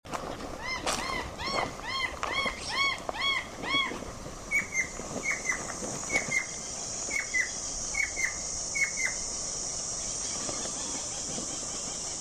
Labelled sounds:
Yellow-throated Miner (Manorina flavigula)
- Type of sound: call
- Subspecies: lutea
- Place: Ord River Dam, Lake Argyle, Western Australia, Australia
- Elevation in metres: 100
- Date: 2015-10-25 12:30
- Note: Feeding in a flowering gum at the picnic site